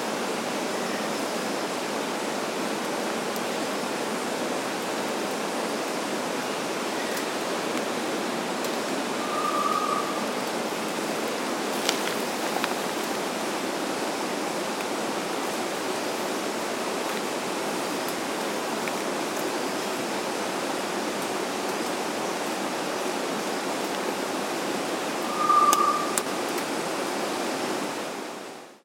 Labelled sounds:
Grey Tinamou (Tinamus tao)
- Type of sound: song